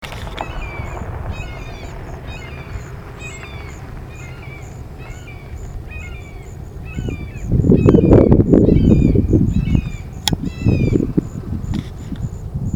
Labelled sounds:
Red-shouldered Hawk (Buteo lineatus)
- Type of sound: call
- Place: LLELA Nature Preserve (near Lewisville), Denton County, Texas, United States
- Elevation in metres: 140
- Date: 2016-10-13 08:30
- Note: No modification was made to recording. Bird was flying around facility